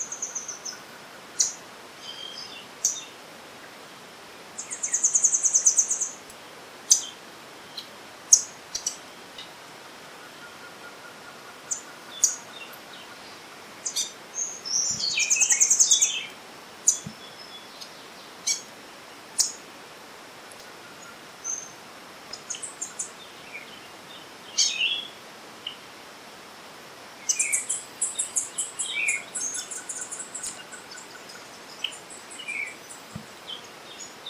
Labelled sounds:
Guira Tanager (Hemithraupis guira)
- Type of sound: song